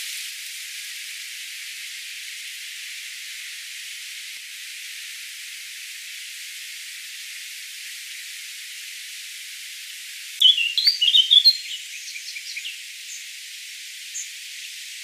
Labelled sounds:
Eurasian Blackcap (Sylvia atricapilla)
- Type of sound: song